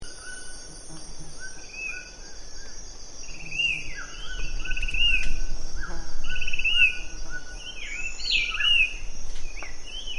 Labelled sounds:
Spot-winged Antshrike (Pygiptila stellaris)
- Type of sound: song
- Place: Manu Learning Center, Madre de Dios, Peru
- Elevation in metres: 500
- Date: 2011-06-17 06:16